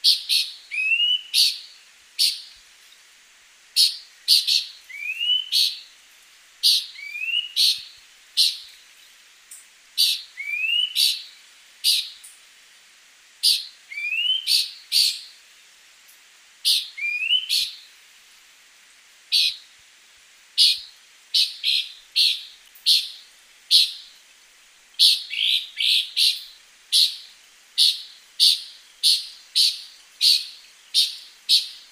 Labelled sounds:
Horsfield's Babbler (Malacocincla sepiaria)